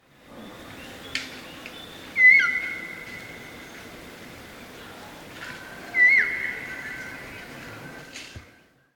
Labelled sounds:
Silver-crowned Friarbird (Philemon argenticeps)
- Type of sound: call
- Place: Kakadu National Park (near Kakadu), Northern Territory, Australia
- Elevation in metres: 80
- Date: 2012-10-23 08:00